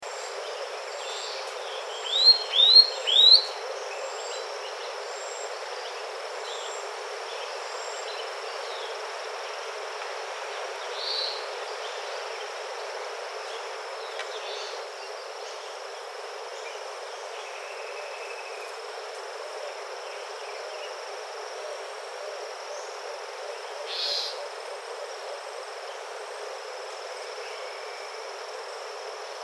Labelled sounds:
Broad-billed Flycatcher (Myiagra ruficollis)
- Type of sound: song
- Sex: male
- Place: Tanimbar Islands: Site 1 Yamdena, Maluku, Indonesia
- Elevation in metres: 40
- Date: 2012-08-20 08:35
- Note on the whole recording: Song phrase followed by buzzy calls